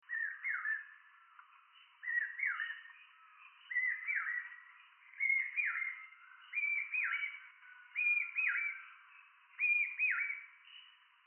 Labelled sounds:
Common Hawk-Cuckoo (Hierococcyx varius)
- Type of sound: call, song
- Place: Aldona, North Goa, Goa, India
- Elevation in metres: 0
- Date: 2012-08-24 16:32